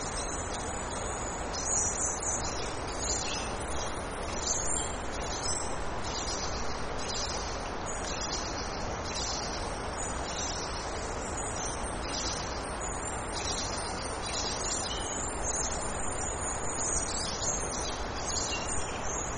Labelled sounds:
Ochre-breasted Tanager (Chlorothraupis stolzmanni)